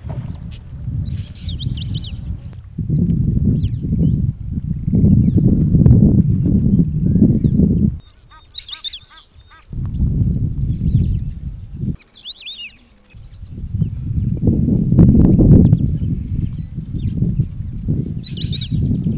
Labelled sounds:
White-faced Whistling Duck (Dendrocygna viduata)
- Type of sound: call